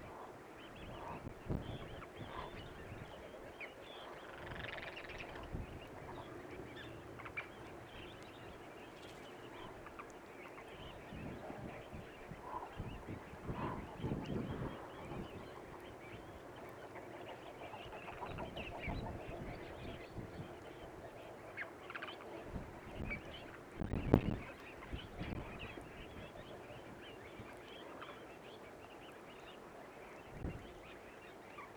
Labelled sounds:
Dunlin (Calidris alpina)